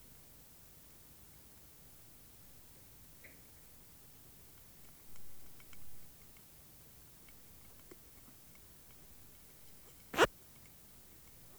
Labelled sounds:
Poecilimon luschani
- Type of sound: calling song